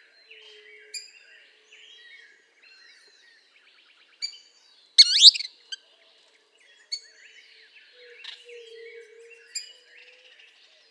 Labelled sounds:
Thick-billed Kingbird (Tyrannus crassirostris)
- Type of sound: call